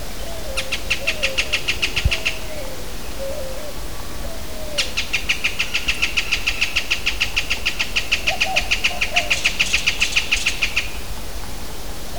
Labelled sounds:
Ringed Kingfisher (Megaceryle torquata)
- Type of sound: call
- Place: Bacalar, Quintana Roo, Mexico
- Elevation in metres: 10
- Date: 2010-03-14 09:30